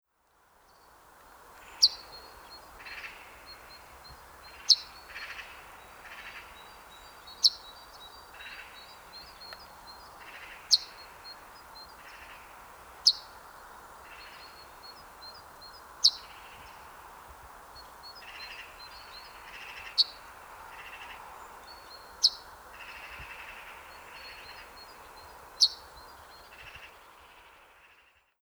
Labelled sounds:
Yellowhammer (Emberiza citrinella)
- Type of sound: call
- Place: Naturpark Stromberg-Heuchelberg, Baden-Württemberg, Germany
- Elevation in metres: 320
- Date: 2015-02-15
- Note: Perched on top of small tree next to field hedge. Dusk